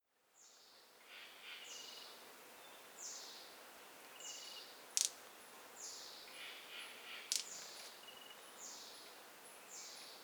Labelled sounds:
Bronze-olive Pygmy Tyrant (Pseudotriccus pelzelni)
- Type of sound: flight noises, wing stridulation
- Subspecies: pelzelni
- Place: Cabañas San Isidro, Cosanga, Napo, Ecuador
- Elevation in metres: 2100
- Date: 2015-02-26 09:30
- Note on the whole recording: Many thanks to Pablo Caiza and Roger Ahlman for the identification help! The playback I used was P. ruficeps's song. Sennheiser ME66 +FEL 3.5 MX + Sony M10; high-pass filter (1000 Hz, 6dB)